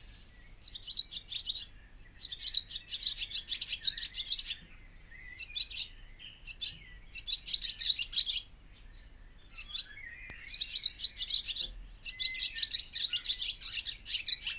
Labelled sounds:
Barn Swallow (Hirundo rustica)
- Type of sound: song